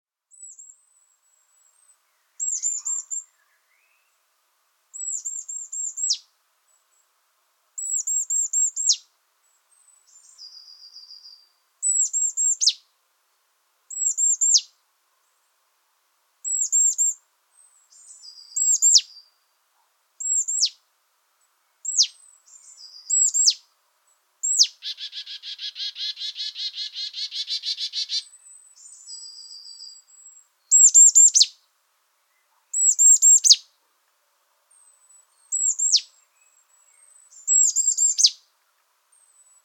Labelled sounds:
Marsh Tit (Poecile palustris)
- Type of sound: song
- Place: Håa, Levanger, Nord-Trøndelag, Norway
- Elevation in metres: 10
- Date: 2022-03-21 17:00